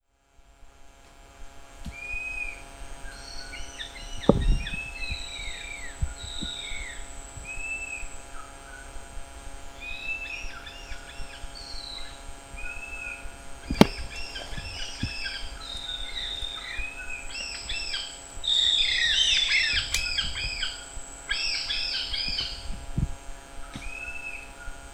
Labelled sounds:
White-bellied Parrot (Pionites leucogaster)
- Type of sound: flight call
- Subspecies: leucogaster
- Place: Reserva Biologica do Gurupi, Brazil
- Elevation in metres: 190
- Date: 2017-12-10 07:30